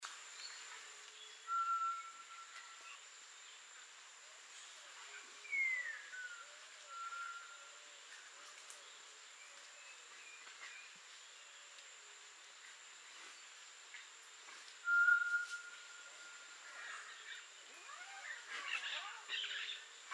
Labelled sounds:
Thicket Tinamou (Crypturellus cinnamomeus)
- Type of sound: song
- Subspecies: soconuscensis
- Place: Paval, Chiapas, Mexico
- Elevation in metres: 500
- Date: 2015-03-28 17:10
- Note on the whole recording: more than one individual; best two are after 1:16